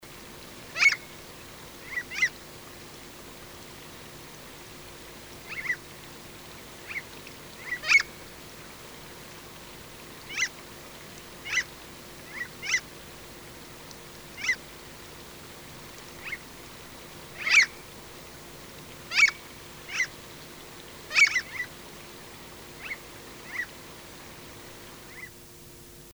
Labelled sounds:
Andean Flicker (Colaptes rupicola)
- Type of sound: calls from ground
- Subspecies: puna
- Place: Pampa Pucacocha, Pasco, Peru
- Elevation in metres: 4500
- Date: 1983-11-12